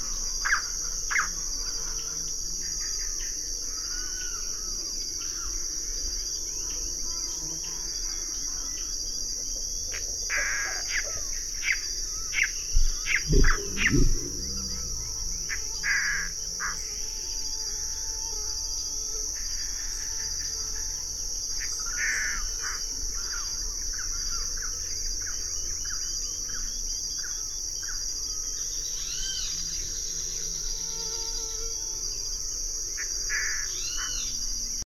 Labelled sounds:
Mato Grosso Antbird (Cercomacra melanaria)
- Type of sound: song